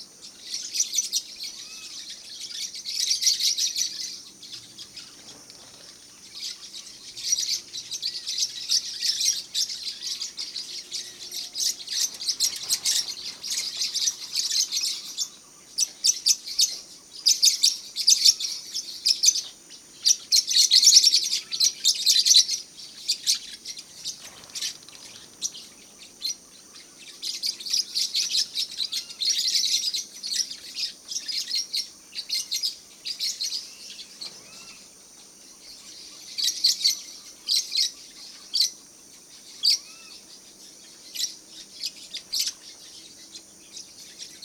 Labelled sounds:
Spectacled Parrotlet (Forpus conspicillatus)
- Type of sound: call